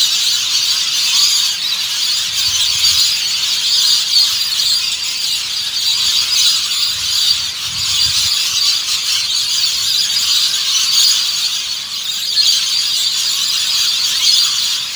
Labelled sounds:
Red-collared Lorikeet (Trichoglossus rubritorquis)
- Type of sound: call